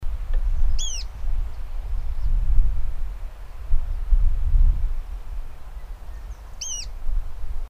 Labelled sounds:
White-chinned Thistletail (Asthenes fuliginosa)
- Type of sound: call
- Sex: female
- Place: Santader, California, vereda Angosturas, quebrada El Pozo, Colombia
- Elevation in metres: 3400
- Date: 2009-06-05 10:00
- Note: A female calling at its nest, which was located inside short bushes. The female was then collected and is deposited at ICN (no.37504)